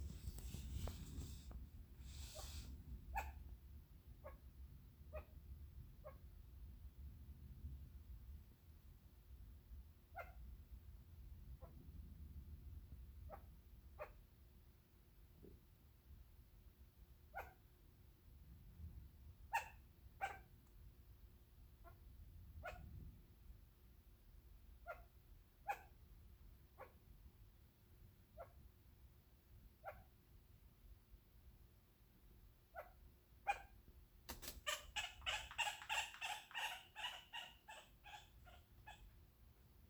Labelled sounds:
Western Screech Owl (Megascops kennicottii)
- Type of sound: alarm call
- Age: adult
- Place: Seattle, King County, Washington, United States
- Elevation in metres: 70
- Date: 2022-06-23 03:00
- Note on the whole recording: Adult owl in large rhododendron about 12ft off the ground, outside our back door in a residential neighborhood. Had been making alarm calls for approximately 30 min before recording started. It’s unclear (to me) if there are one or two screech owls. When the owl left the tree it flew across the street towards the barred owl but then shortly after I heard more calls in the opposite direction. So, not sure if the owl flew back or it is a different owl. It is difficult to determine direction from recording. There is at least one fledgling nearby that the screech owl(s) is protecting